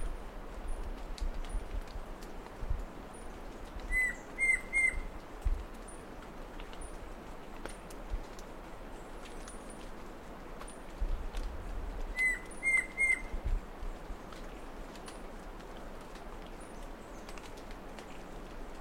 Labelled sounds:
White-bellied Antpitta (Grallaria hypoleuca)
- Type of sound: song - call - song